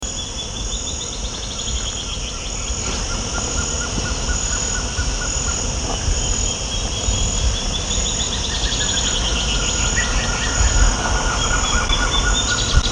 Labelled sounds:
Band-tailed Antbird (Hypocnemoides maculicauda)
- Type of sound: call, song
- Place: Pantanal Wildlife Center, MT, Brazil
- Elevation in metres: 110
- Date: 1996-11-05 09:00